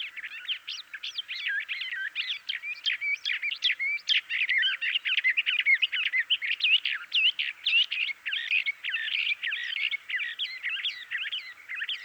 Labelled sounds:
Bendire's Thrasher (Toxostoma bendirei)
- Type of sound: song